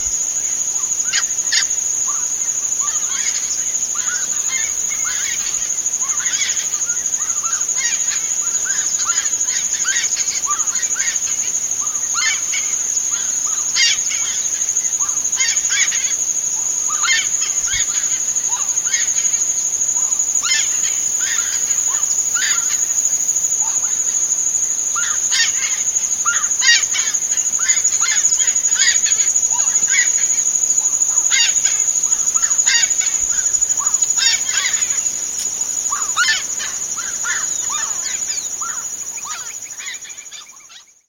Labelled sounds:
Giant Wood Rail (Aramides ypecaha)